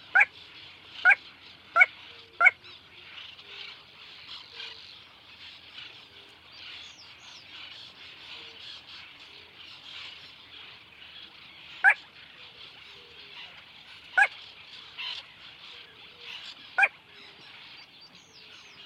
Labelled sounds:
Little Crake (Zapornia parva)
- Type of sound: call